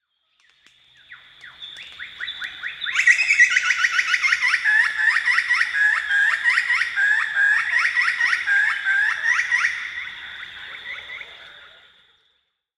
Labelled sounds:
Grey Butcherbird (Cracticus torquatus)
- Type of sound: song
- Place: Dharug National Park (near Gunderman), New South Wales, Australia
- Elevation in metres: 220
- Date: 2015-03-20 08:00
- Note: Cackling-type song